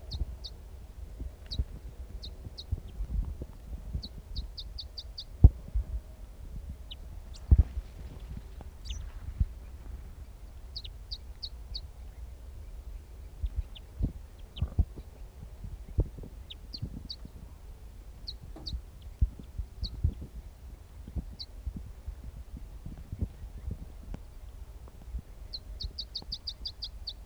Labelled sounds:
Long-tailed Widowbird (Euplectes progne)
- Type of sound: call